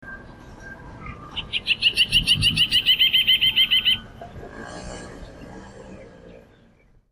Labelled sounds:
Pied Triller (Lalage nigra)
- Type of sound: song
- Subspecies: striga
- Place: Kuala Lumpur, Federal Territory of Kuala Lumpur, Malaysia
- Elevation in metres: 50
- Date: 2012-01-22